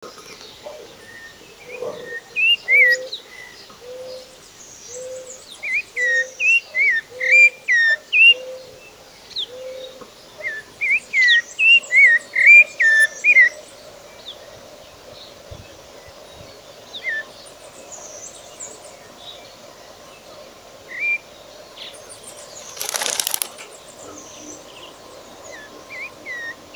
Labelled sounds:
Rufous-bellied Thrush (Turdus rufiventris)
- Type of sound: song
- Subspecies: rufiventris
- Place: Pelotas, Pelotas, Rio Grande do Sul, Brazil
- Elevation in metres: 0
- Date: 2015-11-12 06:30